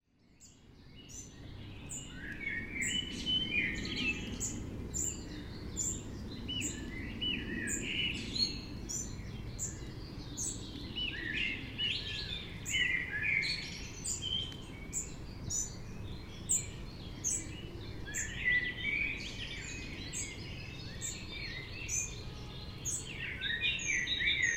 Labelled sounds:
Spotted Flycatcher (Muscicapa striata)
- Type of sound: call, song
- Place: Rosendals slott, brofästet, Sweden
- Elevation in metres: 20
- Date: 2021-06-06 09:30